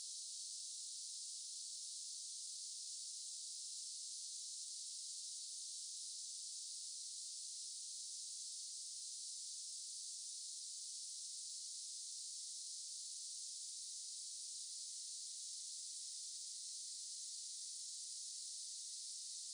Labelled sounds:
Coal Tit (Periparus ater)
- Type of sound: call